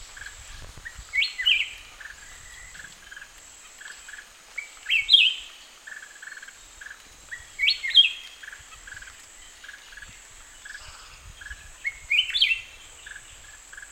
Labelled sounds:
Black-crested Bulbul (Rubigula flaviventris)